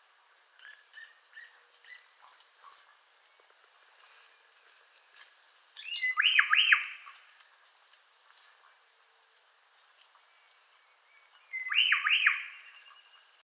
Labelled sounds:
Moustached Wren (Pheugopedius genibarbis)
- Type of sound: song